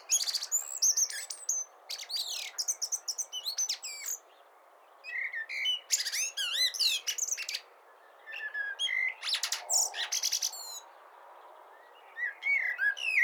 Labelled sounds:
Common Blackbird (Turdus merula)
- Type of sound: song